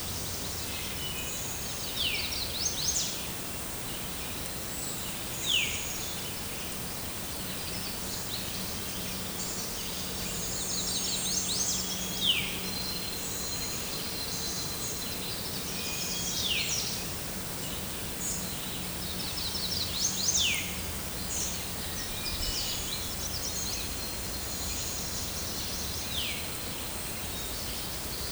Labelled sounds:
Veery (Catharus fuscescens)
- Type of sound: call, song
- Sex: male
- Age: adult
- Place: Marais Des Carouges, Amherst, Les Laurentides, Quebec, Canada
- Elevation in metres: 280
- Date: 2023-07-05 07:38
- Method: in the hand